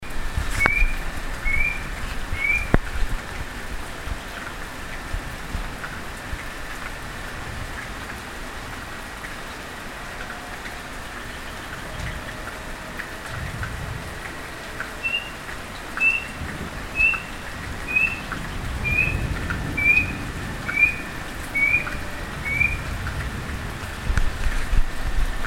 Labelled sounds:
Rusty-breasted Cuckoo (Cacomantis sepulcralis)
- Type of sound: song
- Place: Cipanas, Kabupaten Cianjur, West Java, Indonesia
- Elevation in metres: 1100
- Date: 2014-12-19 17:30
- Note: Bird was singing every day from bamboo thicket around 3 m above the ground in the garden of Bali-Ubud Guesthouse